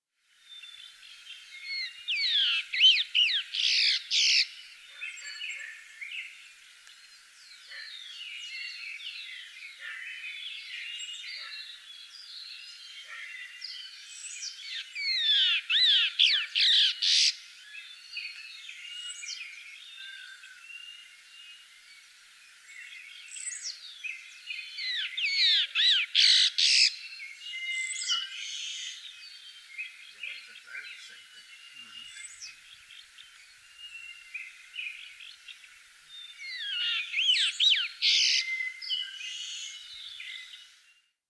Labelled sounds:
Peruvian Meadowlark (Leistes bellicosus)
- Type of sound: song
- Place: El Limon 2, Cajamarca, Peru
- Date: 2008-01-08 10:00
- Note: ID certainty 100%. (Archiv. tape 527 side A track 153 seq. A)